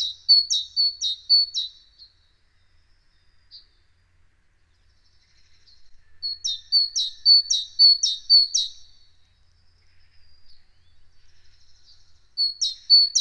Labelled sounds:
Great Tit (Parus major)
- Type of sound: song